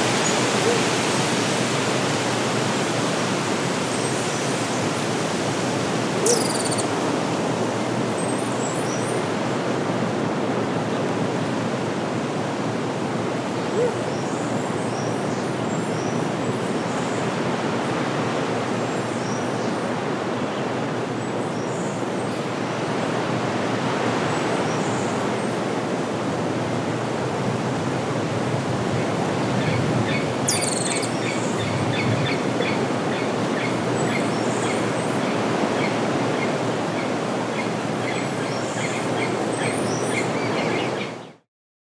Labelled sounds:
Trinidad Motmot (Momotus bahamensis)
- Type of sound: song